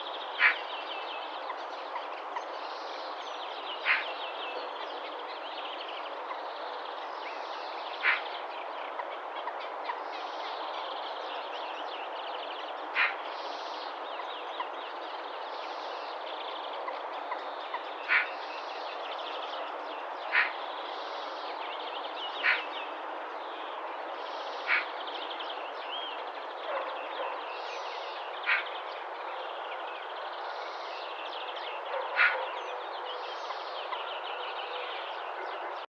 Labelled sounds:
Eurasian Magpie (Pica pica)
- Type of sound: call